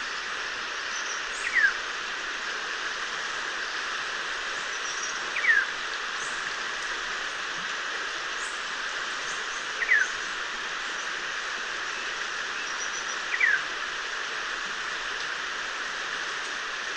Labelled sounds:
Buff-breasted Wren (Cantorchilus leucotis)
- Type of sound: song